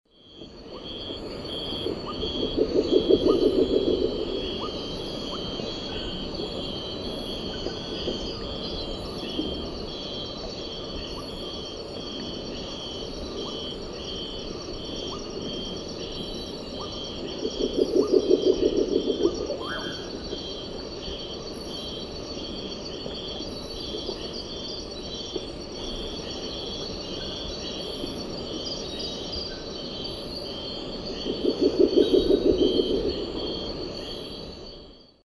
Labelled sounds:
Spectacled Owl (Pulsatrix perspicillata)
- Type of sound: song
- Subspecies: perspicillata
- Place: Sucumbíos: 'Sacha Lodge', n bank Río Napo, Ecuador
- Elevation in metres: 220